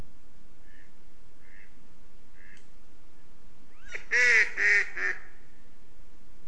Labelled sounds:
Mallard (Anas platyrhynchos)
- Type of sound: call
- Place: Miszkowice (near Bukówka), Kamienna Góra County, Lower Silesian Voivodeship, Poland
- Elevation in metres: 550
- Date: 2020-10-10 2:20